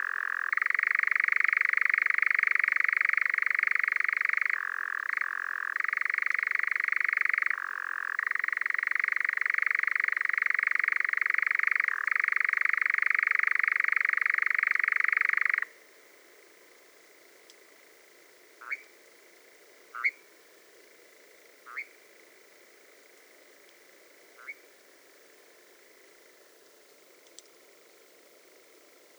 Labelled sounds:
European Nightjar (Caprimulgus europaeus)
- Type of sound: song